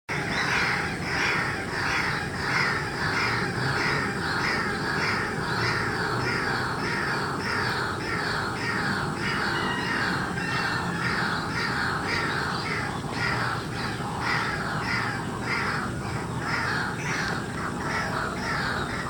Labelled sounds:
White-breasted Waterhen (Amaurornis phoenicurus)
- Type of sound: song
- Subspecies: leucomelana
- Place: Peliatan Bhuana Alit, Gianyar, Bali, Indonesia
- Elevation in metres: 170
- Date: 2012-09-26 08:00
- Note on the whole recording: in a small ricefield near a garden area